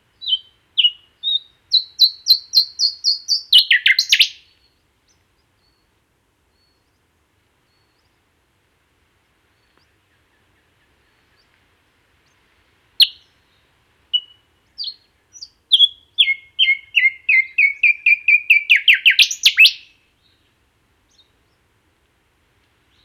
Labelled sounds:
Noisy Scrubbird (Atrichornis clamosus)
- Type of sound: song